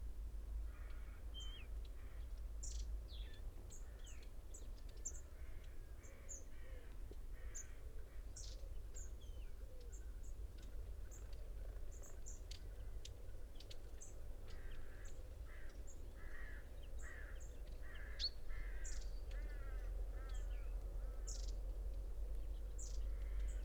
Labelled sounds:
Long-tailed Tit (Aegithalos caudatus)
- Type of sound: alarm call, call
- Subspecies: rosaceus
- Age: adult
- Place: Ryedale District (near Helperthorpe), North Yorkshire, England, United Kingdom
- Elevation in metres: 80
- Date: 2020-09-21 06:53
- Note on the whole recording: Long-tailed tit calls ... dpa 4060s in parabolic to MixPre3 ... not edited ... background noise